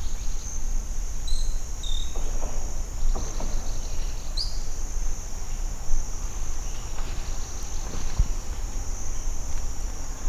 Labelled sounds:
Dusky-chested Flycatcher (Myiozetetes luteiventris)